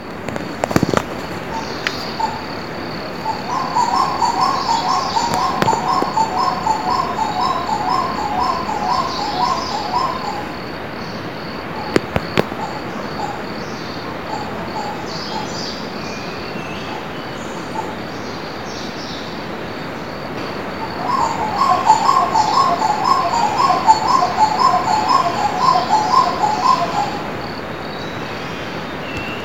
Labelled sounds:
Black-eared Wood Quail (Odontophorus melanotis)
- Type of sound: song
- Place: Bijagua, Provincia de Alajuela, Costa Rica
- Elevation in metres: 900
- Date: 2017-03-19 07:00